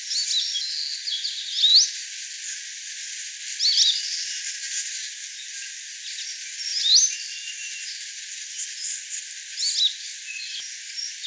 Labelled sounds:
Pacific-slope Flycatcher (Empidonax difficilis)
- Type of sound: call
- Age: adult
- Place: Johnson Log Pond, Coquille, Coos County, Oregon, United States
- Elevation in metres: 10
- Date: 2021-04-29 11:32